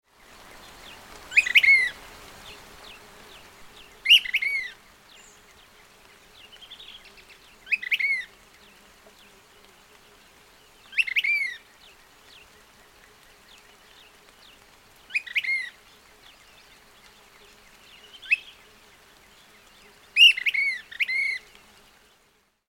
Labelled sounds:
Brown-crested Flycatcher (Myiarchus tyrannulus)
- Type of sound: dawn song
- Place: Awala-Yalimapo, French Guiana
- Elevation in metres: 4
- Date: 2008-06-13